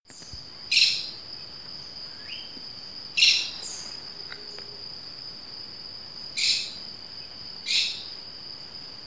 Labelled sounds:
Streak-capped Treehunter (Thripadectes virgaticeps)
- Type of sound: song
- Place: RNA Arrierito Antioqueño, Anorí, Antioquia, Colombia
- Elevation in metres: 1800
- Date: 2020-03-02 07:50